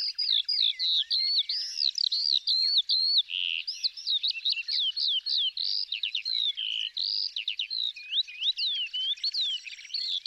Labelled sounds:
Eurasian Skylark (Alauda arvensis)
- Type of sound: song